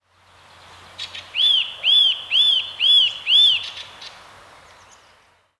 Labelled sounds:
Eurasian Nuthatch (Sitta europaea)
- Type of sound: song
- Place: Park Północny (near Tychy), Tychy, śląskie, Poland
- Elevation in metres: 260
- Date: 2019-03-22 15:00
- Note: City park, high pass filter 1600 Hz, ZOOM H1n